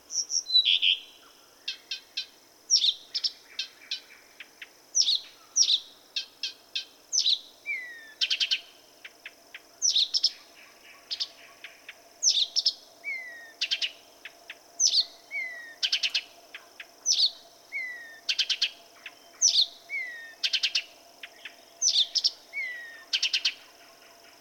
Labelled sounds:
Blyth's Reed Warbler (Acrocephalus dumetorum)